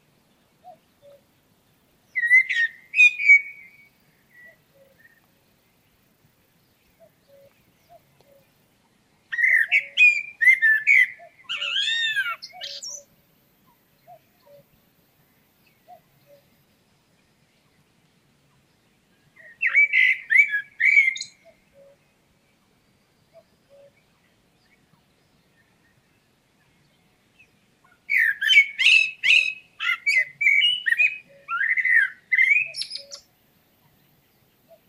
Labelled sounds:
Common Blackbird (Turdus merula)
- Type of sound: song